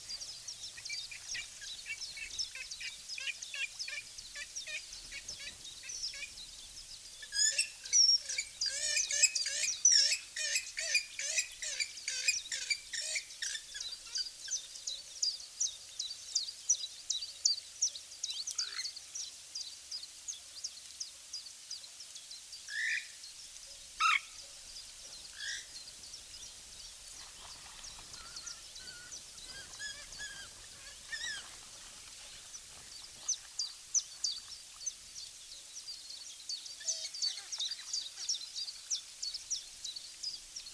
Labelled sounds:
Western Swamphen (Porphyrio porphyrio)
- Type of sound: call